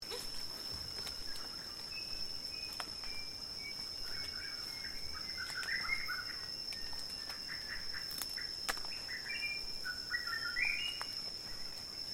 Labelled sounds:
Yellow Longbill (Macrosphenus flavicans)
- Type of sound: song
- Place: Mbam et Djerem National Park, WCS research station for Chimpanzee studies, main camp, Cameroon
- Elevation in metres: 750
- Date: 2019-03-04 09:00
- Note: I assume that this individual is the same than in previous recordings, because recording distance was short. Same habitat conditions. Recording distance was for me 30 meters